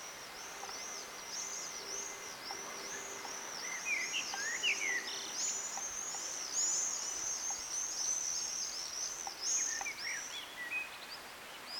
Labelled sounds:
Common Swift (Apus apus)